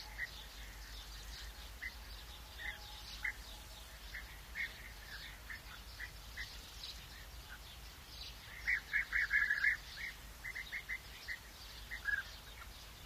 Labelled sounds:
European Bee-eater (Merops apiaster)